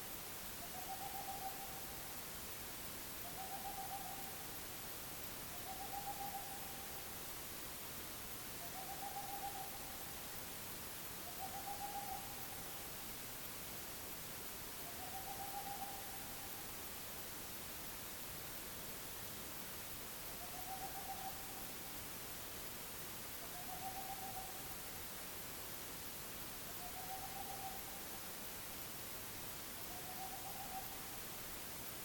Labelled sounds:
Boreal Owl (Aegolius funereus)